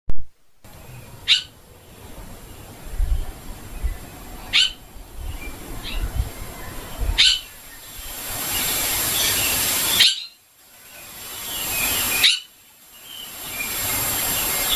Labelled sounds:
Austral Thrush (Turdus falcklandii)
- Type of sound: call
- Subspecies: magellanicus
- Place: Santiago, Ñuñoa, Chile
- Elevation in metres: 600
- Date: 2007-01-12 16:43